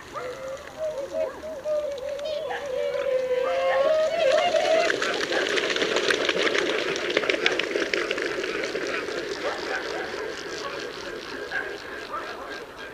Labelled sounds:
Tundra Swan (Cygnus columbianus)
- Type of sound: call takeoff